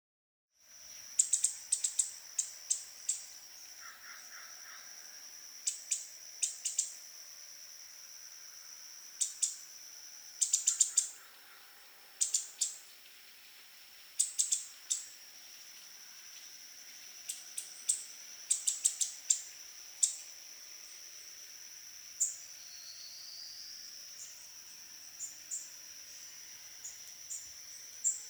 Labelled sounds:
Black-and-white Warbler (Mniotilta varia)
- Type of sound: call
- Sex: female
- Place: West Lake, Everglades National Park, Florida, United States
- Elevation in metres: 0
- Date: 2014-02-07 11:18
- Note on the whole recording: foraging in mangroves